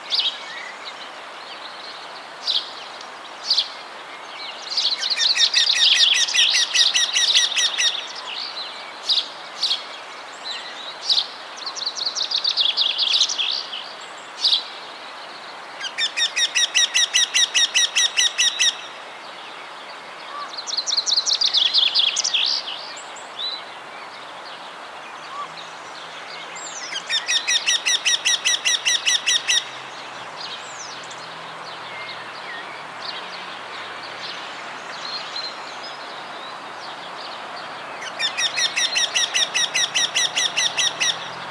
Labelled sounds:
Eurasian Wryneck (Jynx torquilla)
- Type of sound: song